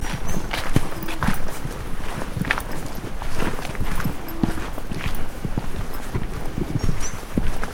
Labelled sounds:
White-throated Quail-Dove (Zentrygon frenata)
- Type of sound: song
- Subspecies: bourcieri
- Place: Reserva Tapichalaca, Sendero Jocotoco, Zamora Chinchipe, Zamora Chinchipe, Ecuador
- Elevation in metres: 2600
- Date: 2020-02-06 06:56